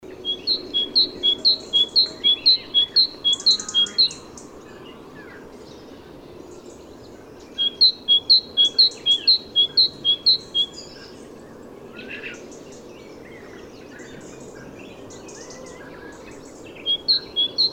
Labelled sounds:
Great Tit (Parus major)
- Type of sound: song
- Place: Vinya nova, Collbató, Catalunya, Spain
- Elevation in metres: 420
- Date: 2015-01-17 17:58